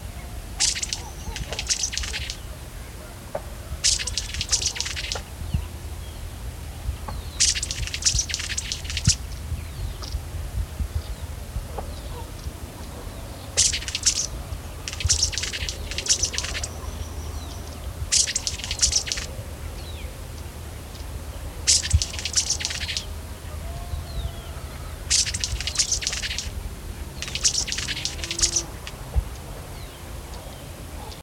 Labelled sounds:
Red-tailed Comet (Sappho sparganurus)
- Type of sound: song